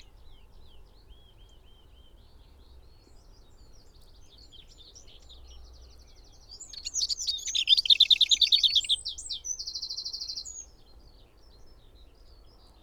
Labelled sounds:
Lesser Whitethroat (Curruca curruca)